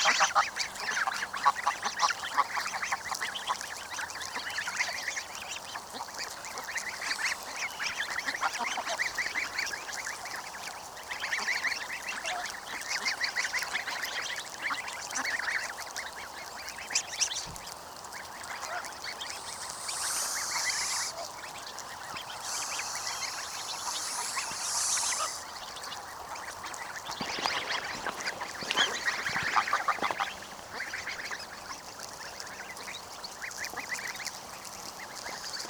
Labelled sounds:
Greylag Goose (Anser anser)